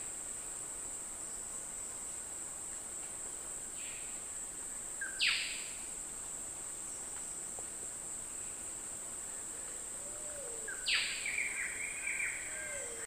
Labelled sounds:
Black-sided Robin (Poecilodryas hypoleuca)
- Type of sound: song